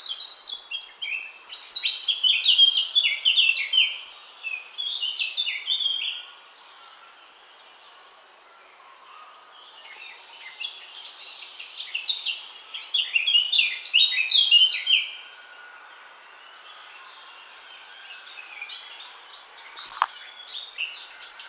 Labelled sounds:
Hawfinch (Coccothraustes coccothraustes)